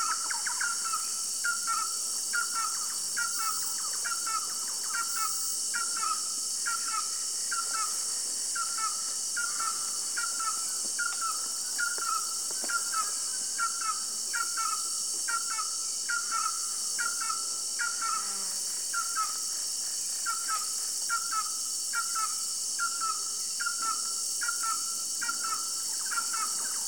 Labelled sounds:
Chestnut-headed Crake (Rufirallus castaneiceps)
- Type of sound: song